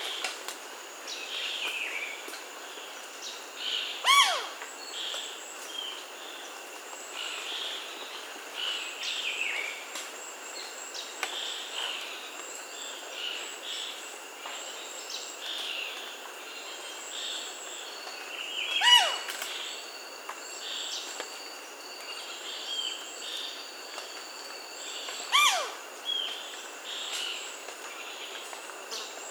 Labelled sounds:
Guianan Cock-of-the-rock (Rupicola rupicola)
- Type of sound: call